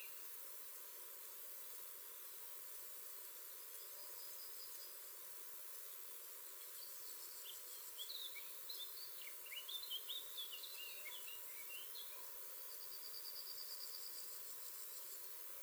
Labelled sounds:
Eurasian Blackcap (Sylvia atricapilla)
- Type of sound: song